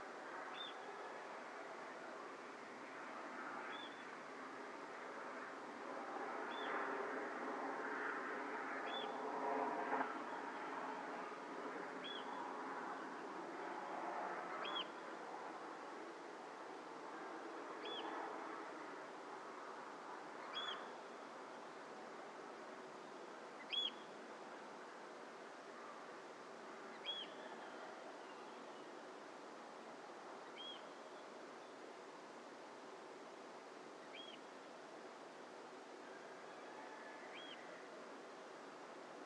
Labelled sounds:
Eurasian Oystercatcher (Haematopus ostralegus)
- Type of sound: nocturnal flight call
- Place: Lokeren, Oost-Vlaanderen, Vlaanderen, Belgium
- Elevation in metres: 10
- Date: 2020-05-10 04:18